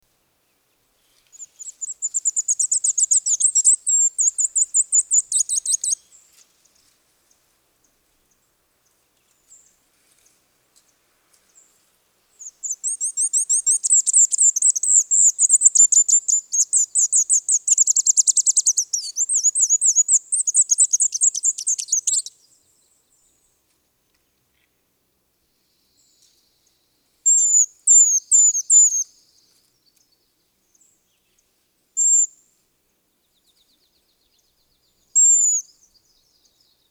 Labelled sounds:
Western Spindalis (Spindalis zena)
- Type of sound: call, song
- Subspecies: townsendi
- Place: Lucayan Estates, West Grand Bahama, Bahamas
- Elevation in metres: 10
- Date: 2016-05-16 19:30
- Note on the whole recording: songs and calls from the male of a pair of birds, sitting high in a tall pine tree